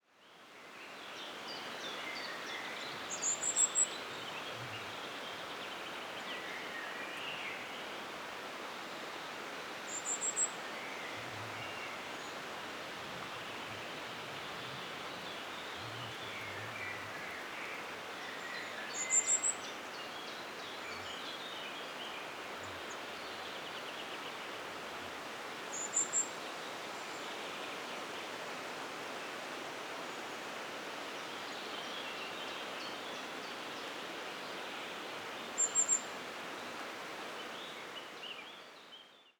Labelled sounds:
Common Firecrest (Regulus ignicapilla)
- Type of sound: call
- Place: Gmina Marciszów (near Wieściszowice), kamiennogórski, Dolnośląskie, Poland
- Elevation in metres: 550
- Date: 2021-06-04 09:27